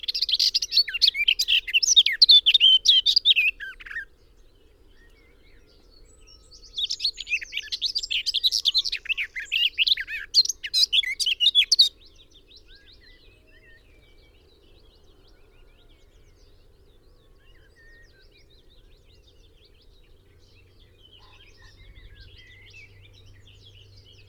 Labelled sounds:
Garden Warbler (Sylvia borin)
- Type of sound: song
- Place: Ryedale District (near West Lutton), North Yorkshire, England, United Kingdom
- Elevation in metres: 100
- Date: 2018-05-05 06:00